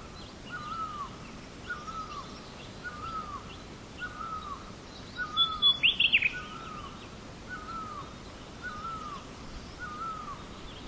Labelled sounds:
Grey-bellied Tesia (Tesia cyaniventer)
- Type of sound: song